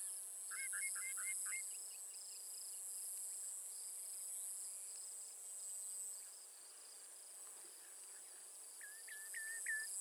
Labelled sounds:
Northern Mockingbird (Mimus polyglottos)
- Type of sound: song